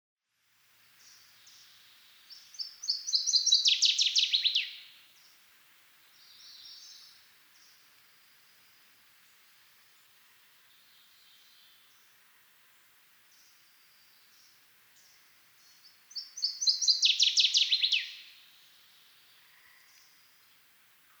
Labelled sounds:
Northern Waterthrush (Parkesia noveboracensis)
- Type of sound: song
- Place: Moosehorn NWR, Edmunds Division, Washington Co, Maine, United States
- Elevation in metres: 20
- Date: 2012-05-22 15:19